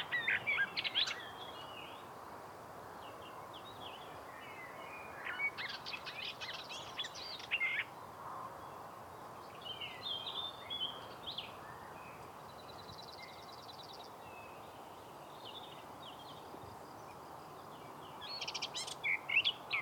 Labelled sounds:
Garden Warbler (Sylvia borin)
- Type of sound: song